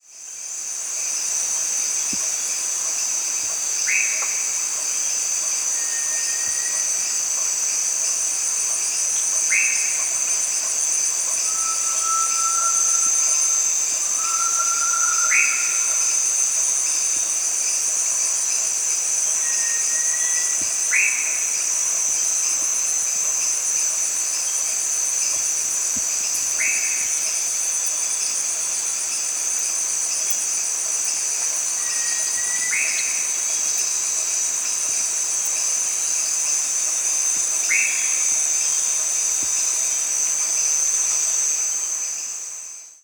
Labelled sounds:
Little Tinamou (Crypturellus soui)
- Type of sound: song
- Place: Roura, Montagne des Chevaux, French Guiana
- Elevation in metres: 110
- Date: 2020-04-02 18:30
- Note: A duo at dusk